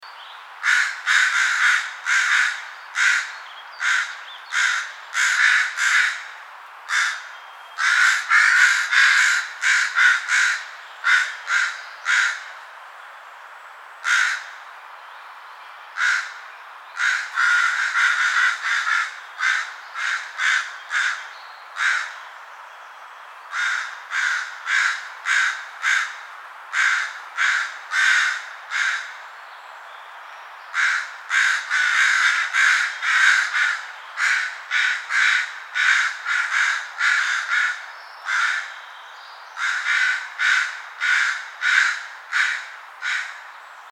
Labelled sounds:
American Crow (Corvus brachyrhynchos)
- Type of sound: call
- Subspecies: hesperis
- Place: Washington Park Arboretum, Seattle, King County, Washington, United States
- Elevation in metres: 40
- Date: 2015-06-20 09:30
- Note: Appeared to be mobbing a racoon